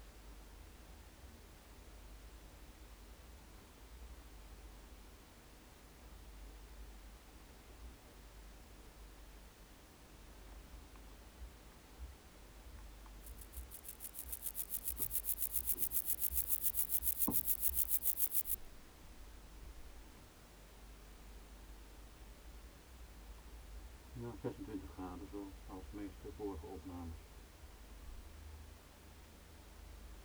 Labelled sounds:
Corsican Grasshopper (Chorthippus corsicus)
- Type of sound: calling song
- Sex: male
- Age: adult
- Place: Corsica, Col de Vergio, 28VII2006, France
- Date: 2006-08-27 10:01
- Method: studio recording
- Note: male A